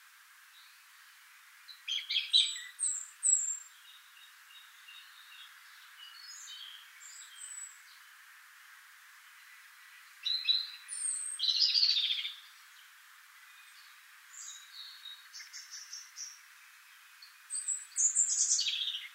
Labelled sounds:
European Robin (Erithacus rubecula)
- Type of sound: song